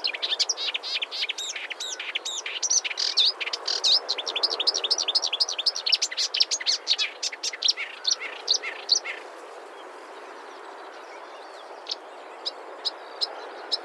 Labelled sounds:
Marsh Warbler (Acrocephalus palustris)
- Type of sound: song